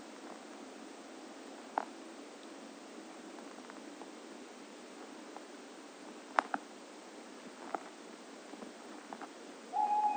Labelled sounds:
Tawny Owl (Strix aluco)
- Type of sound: call